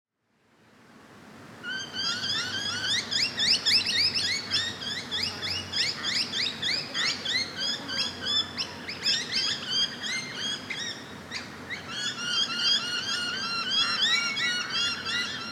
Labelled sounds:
Noisy Miner (Manorina melanocephala)
- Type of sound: call
- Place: Bimbi, New South Wales, Australia
- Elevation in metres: 480
- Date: 2021-10-09 08:30